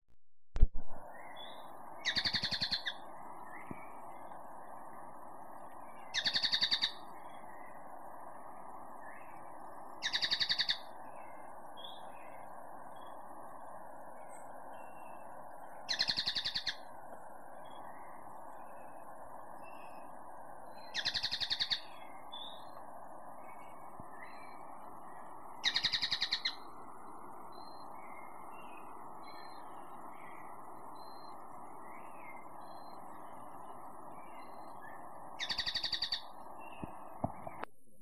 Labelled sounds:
Silvery-fronted Tapaculo (Scytalopus argentifrons)
- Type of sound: call
- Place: Fortuna Forest Reserve, Chiriquí, Panama
- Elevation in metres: 50
- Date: 2009-03-24 13:30